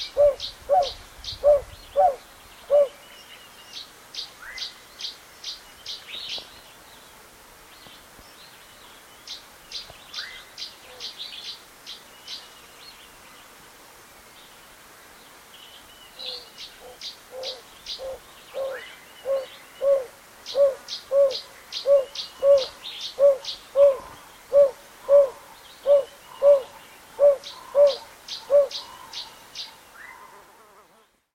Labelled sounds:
Narina Trogon (Apaloderma narina)
- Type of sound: call